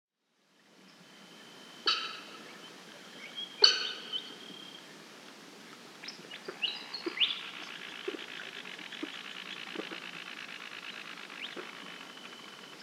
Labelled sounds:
Black-tailed Nativehen (Tribonyx ventralis)
- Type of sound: call
- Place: Mount Wood Homestead area, Sturt NP, New South Wales, Australia
- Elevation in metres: 130
- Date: 2020-08-28 23:30